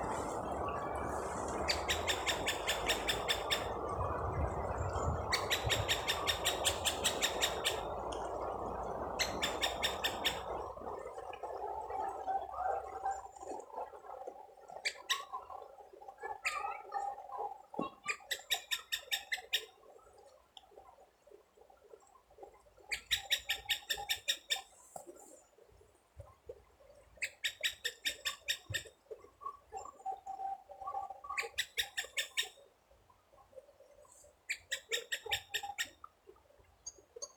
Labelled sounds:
Middle Spotted Woodpecker (Dendrocoptes medius)
- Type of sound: call